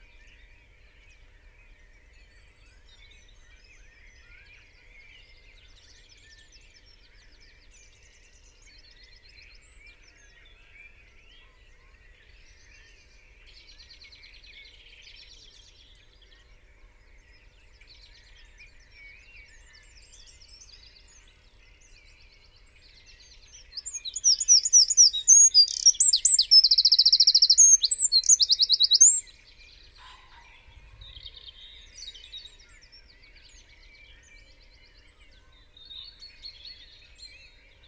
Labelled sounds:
Eurasian Wren (Troglodytes troglodytes)
- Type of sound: song